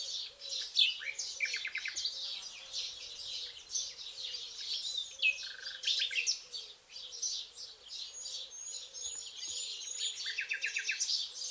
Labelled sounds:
House Sparrow (Passer domesticus)